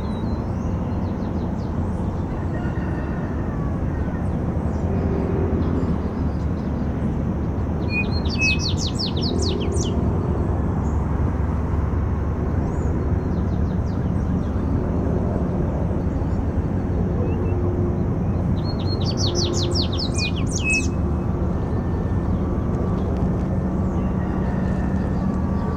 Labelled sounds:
Striped Cuckoo (Tapera naevia)
- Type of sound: song